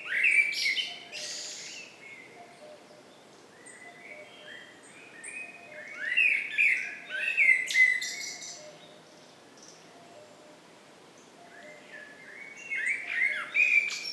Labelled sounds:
Common Blackbird (Turdus merula)
- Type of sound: song